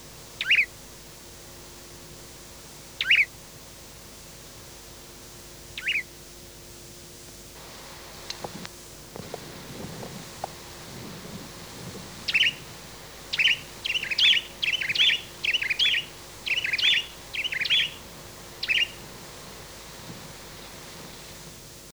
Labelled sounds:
Superciliated Wren (Cantorchilus superciliaris)
- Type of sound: song